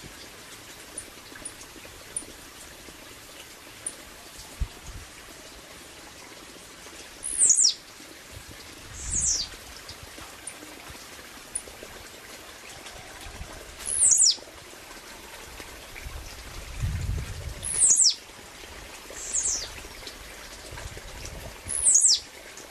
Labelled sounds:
Blue-black Grassquit (Volatinia jacarina)
- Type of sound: song